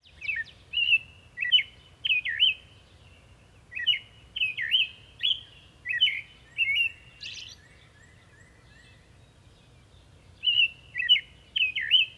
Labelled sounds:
American Robin (Turdus migratorius)
- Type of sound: dawn song
- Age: adult
- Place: Toronto, Toronto Division, Ontario, Canada
- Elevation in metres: 120
- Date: 2021-05-04 05:00
- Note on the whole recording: Roof mounted CS-10EM mics